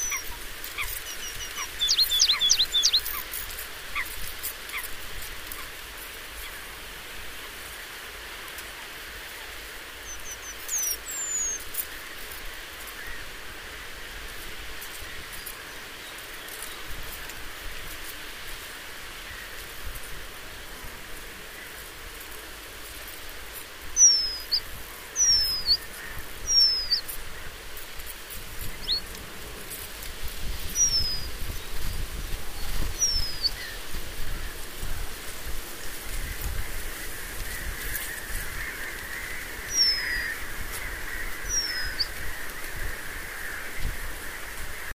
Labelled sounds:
Eurasian Penduline Tit (Remiz pendulinus)
- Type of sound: song